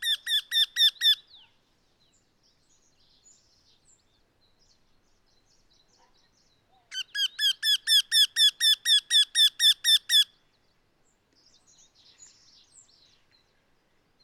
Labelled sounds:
Eurasian Wryneck (Jynx torquilla)
- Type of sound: song